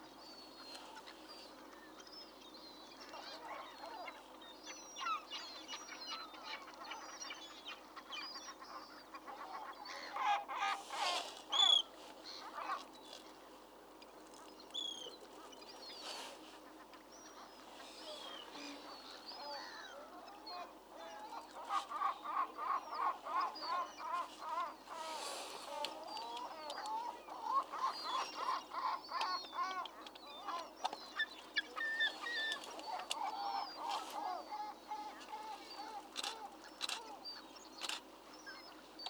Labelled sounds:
Glaucous Gull (Larus hyperboreus)